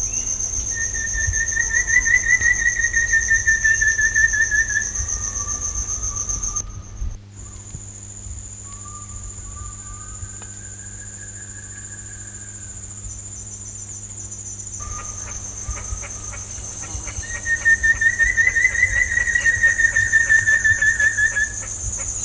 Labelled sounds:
Rufous-fronted Antthrush (Formicarius rufifrons)
- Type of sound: song
- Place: Cocha Cashu Biological Station, Manu National Park, Peru
- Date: 2001-09-07
- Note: Response to playback. Bird approached on playback. series of songs. Habitat: Evergreen lowland forest, Flood plain forest. Ref: CC6B082